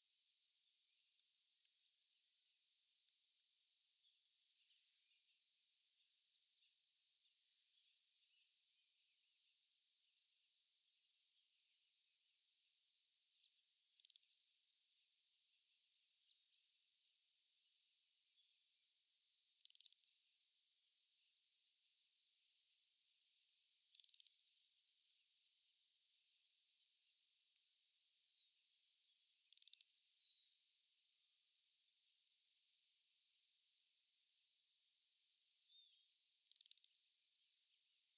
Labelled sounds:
Blue-black Grassquit (Volatinia jacarina)
- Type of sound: song